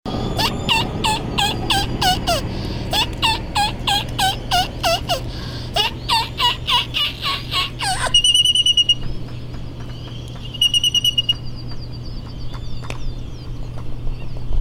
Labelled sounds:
Laysan Albatross (Phoebastria immutabilis)
- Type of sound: begging call, call, song
- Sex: female, male
- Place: Sand Island Midway Atoll, United States
- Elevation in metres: 10
- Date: 2012-03-13 11:50
- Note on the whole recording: Laysan albatross ... eh... eh ...eh sounds ... open mics ... after 01.20 you can just hear the webbed feet hitting the ground ... honest